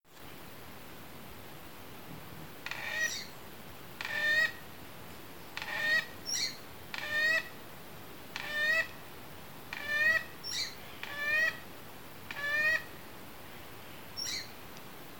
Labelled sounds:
Black-billed Mountain Toucan (Andigena nigrirostris)
- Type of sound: call, song
- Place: La Mesenia, Colombia
- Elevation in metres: 2500
- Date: 2017-11-12 07:30